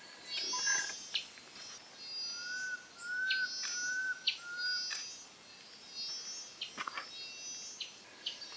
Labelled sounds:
Guianan Tyrannulet (Zimmerius acer)
- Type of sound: song
- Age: adult
- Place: Santa Carmem, Mato Grosso, Rio Azul, Brazil
- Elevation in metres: 320
- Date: 2022-09-23 16:23
- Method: in the hand